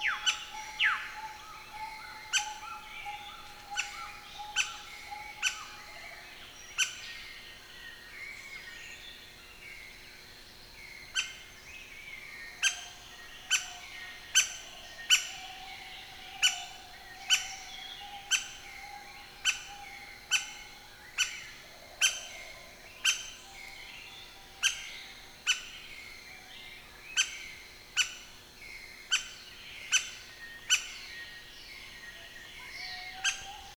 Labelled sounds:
Laced Woodpecker (Picus vittatus)
- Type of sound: call